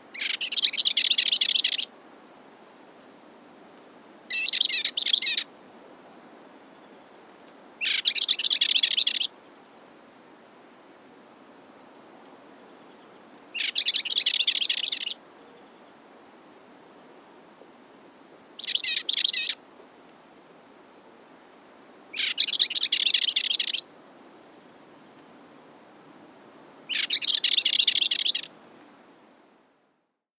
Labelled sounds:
Balearic Warbler (Curruca balearica)
- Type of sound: song